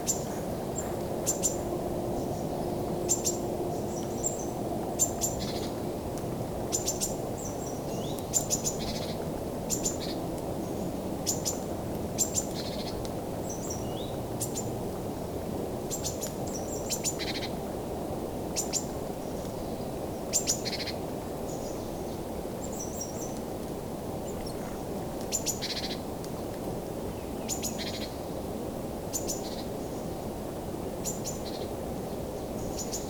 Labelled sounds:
Great Tit (Parus major)
- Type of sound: call